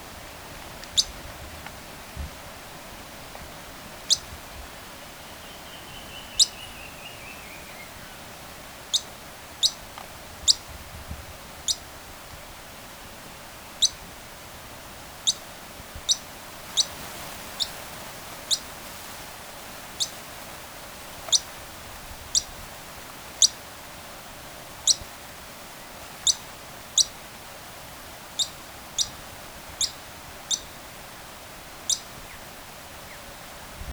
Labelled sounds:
Bahia Tyrannulet (Phylloscartes beckeri)
- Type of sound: call